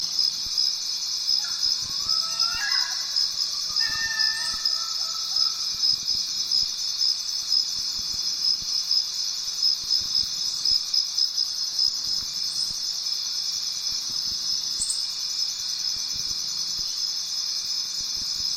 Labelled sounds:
New Guinea Scrubfowl (Megapodius decollatus)
- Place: Dabra, Southern Mamberamo basin, Papua, Indonesia
- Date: 2000-09-10 01:35